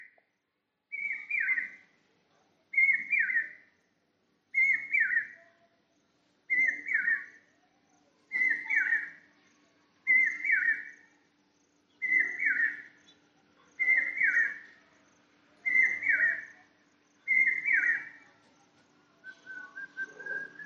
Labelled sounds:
Common Hawk-Cuckoo (Hierococcyx varius)
- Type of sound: alarm call, call, song
- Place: BTPS-Deepnagar-GANESH TEMPLE AREA:, India
- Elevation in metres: 220
- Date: 2016-08-07